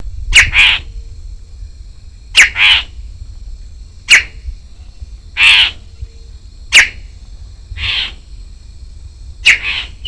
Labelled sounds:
White-lined Antbird (Myrmoborus lophotes)
- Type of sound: call
- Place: Peru Cocha Cashu Biological Station, Manu National Park, Peru
- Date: 2001-09-21